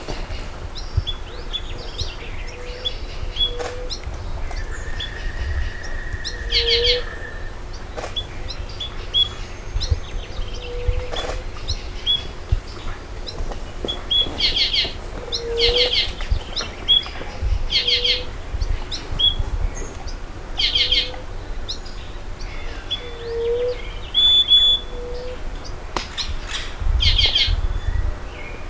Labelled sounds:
Finsch's Euphonia (Euphonia finschi)
- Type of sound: call, song
- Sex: male
- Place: Boa Vista, Boa Vista, Roraima, Brazil
- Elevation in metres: 70
- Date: 2017-01-27 17:00